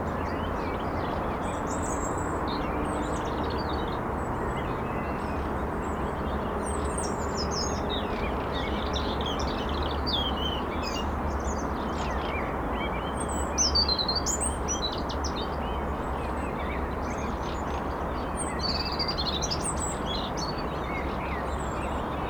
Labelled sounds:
European Robin (Erithacus rubecula)
- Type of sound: song